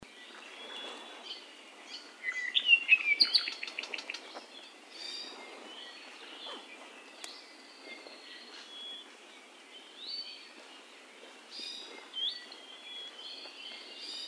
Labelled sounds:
Apapane (Himatione sanguinea)
- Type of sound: song
- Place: Hakalau NWR, E slope Mauna Kea, Hawai'i (Big Island), HA, United States
- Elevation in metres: 1900
- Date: 2008-03-23 13:10